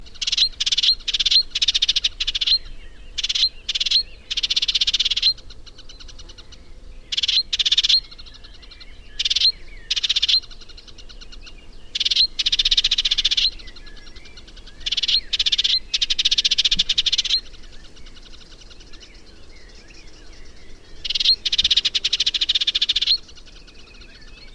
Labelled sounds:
Melodious Warbler (Hippolais polyglotta)
- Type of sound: alarm call, car noise
- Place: Trévillach, Pyrénées-Orientales, Occitanie, France
- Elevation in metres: 600
- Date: 2017-05-27 09:30